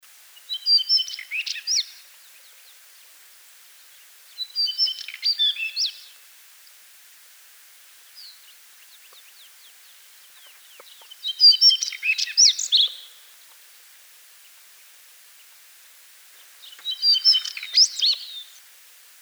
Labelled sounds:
Daurian Redstart (Phoenicurus auroreus)
- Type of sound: song
- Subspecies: auroreus
- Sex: male
- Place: Erdene, Ulaanbaatar (approx location), Mongolia
- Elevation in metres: 2000
- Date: 2019-05-21 06:56